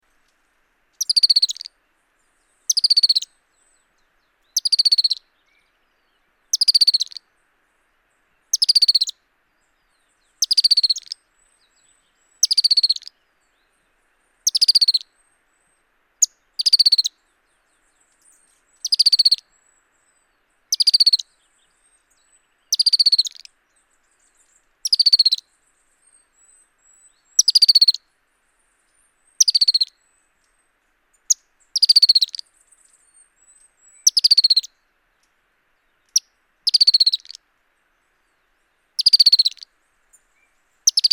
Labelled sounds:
Marcapata Spinetail (Cranioleuca marcapatae)
- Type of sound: song
- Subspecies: weskei
- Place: Apalla-Andamarca Road, Junin, Peru
- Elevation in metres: 2800
- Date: 2011-09-30 11:00